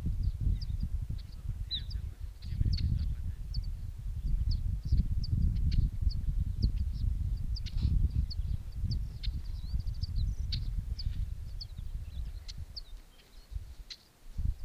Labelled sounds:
White-throated Bush Chat (Saxicola insignis)
- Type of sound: alarm call